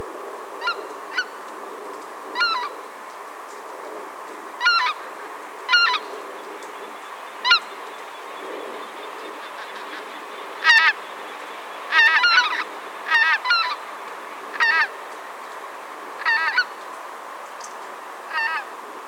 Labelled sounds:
Greater White-fronted Goose (Anser albifrons)
- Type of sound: flight call
- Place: Maarn, Utrechtse Heuvelrug, Utrecht, Netherlands
- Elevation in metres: 10
- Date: 2017-12-15 22:00